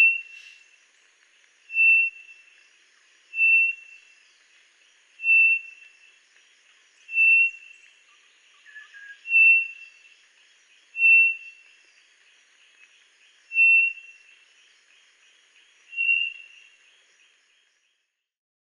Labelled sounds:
Maroon-breasted Philentoma (Philentoma velata)